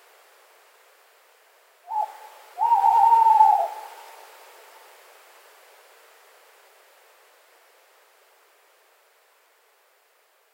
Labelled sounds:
Tawny Owl (Strix aluco)
- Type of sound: song